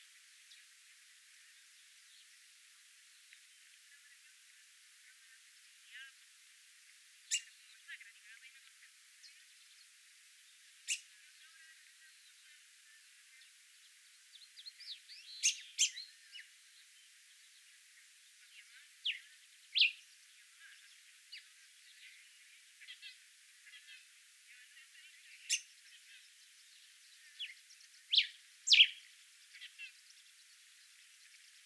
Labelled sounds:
Diuca Finch (Diuca diuca)